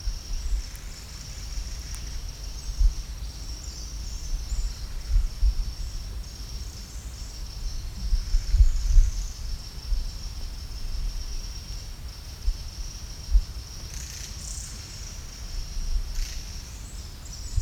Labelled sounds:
Mistle Thrush (Turdus viscivorus)
- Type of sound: call
- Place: Strání, Uherské Hradiště, Zlínský kraj, Czech Republic
- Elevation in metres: 550
- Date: 2018-08-06 10:30
- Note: Multiple birds high in canopies of coniferous forest, little smaller than pidgin. Sounding as "srrrrrrrrrrrt" at 0:01, 0:08 and 0:13 of the recording